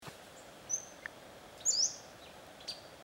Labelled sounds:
Pacific-slope Flycatcher (Empidonax difficilis)
- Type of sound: song
- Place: Washington County, Utah, United States
- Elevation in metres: 1100
- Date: 2015-08-23 09:00
- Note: Bird heard calling out near the north gate of Lytle Ranch